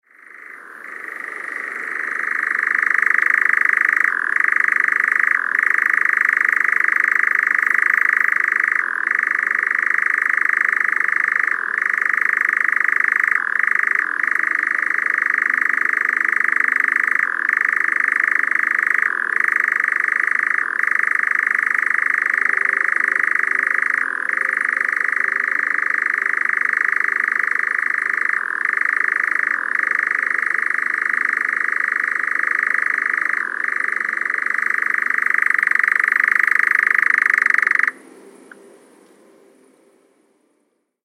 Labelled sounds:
European Nightjar (Caprimulgus europaeus)
- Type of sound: song
- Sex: male
- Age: adult
- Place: Punta dos Espiños, Carreirón, Arousa, Galicia, Spain
- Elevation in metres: 0
- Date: 2023-06-24 23:30
- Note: Perched high in a pinus pinaster just above me. Background music from a nearby camping